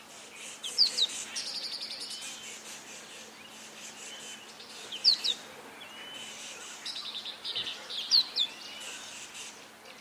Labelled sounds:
Amethyst Sunbird (Chalcomitra amethystina)
- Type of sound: song
- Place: Ol Pajeta Conservancy, Laikipia, Kenya
- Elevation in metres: 1800
- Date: 2015-05-03 08:30